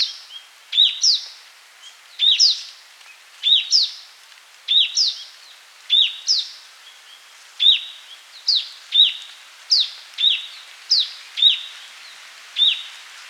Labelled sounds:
Hill Prinia (Prinia superciliaris)